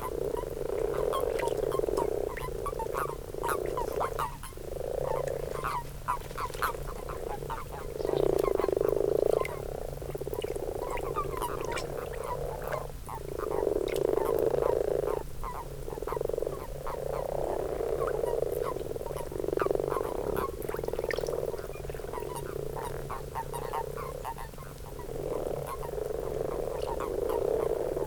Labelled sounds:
Common Frog (Rana temporaria)
- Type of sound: advertisement call